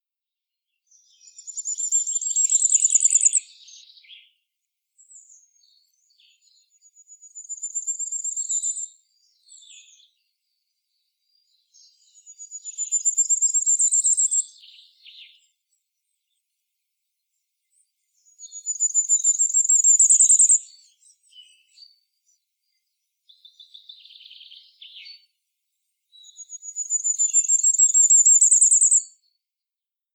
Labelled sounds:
Common Firecrest (Regulus ignicapilla)
- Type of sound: song
- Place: Neubois, Bas-Rhin, Grand Est, France
- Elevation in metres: 700
- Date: 2016-05-06 14:20